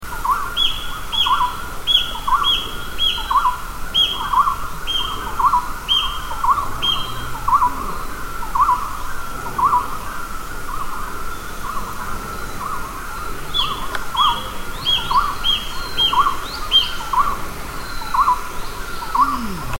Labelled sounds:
Himalayan Cutia (Cutia nipalensis)
- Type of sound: song
- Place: Dakphel, Bhutan
- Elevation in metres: 1500
- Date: 2011-08-04 9:47